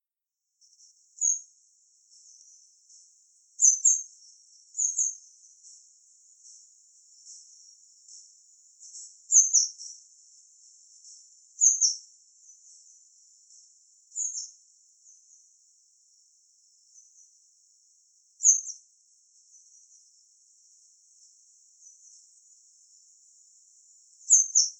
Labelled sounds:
Purple-rumped Sunbird (Leptocoma zeylonica)
- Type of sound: call
- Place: Chelamattom part, Ernakulam, Kerala, India
- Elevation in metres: 20
- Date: 2018-08-11 08:00
- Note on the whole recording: A female bird calling from 20 feet high mango tree. Drinking nectar from loranthus. Feeble response (?) of another sunbird can be heard from a distance. Edited from a noisy audio in Raven pro